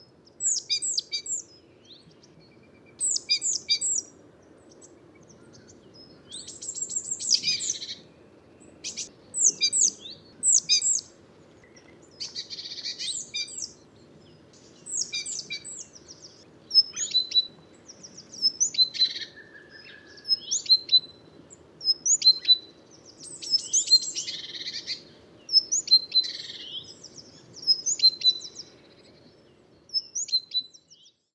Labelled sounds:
Great Tit (Parus major)
- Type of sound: call
- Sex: male
- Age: adult
- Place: Chassey, Côte-d'Or, Bourgogne-Franche-Comté, France
- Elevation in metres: 311
- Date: 2022-02-15 10:53